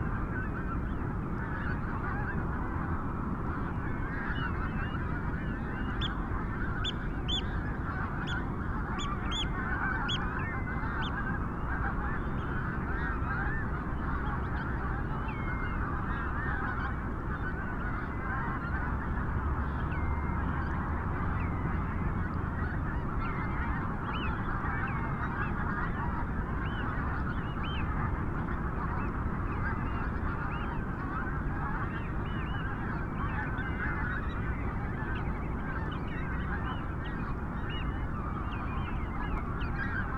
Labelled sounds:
Pink-footed Goose (Anser brachyrhynchus)